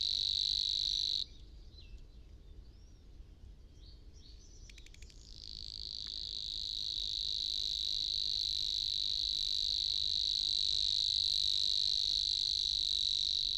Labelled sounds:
Savi's Warbler (Locustella luscinioides)
- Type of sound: song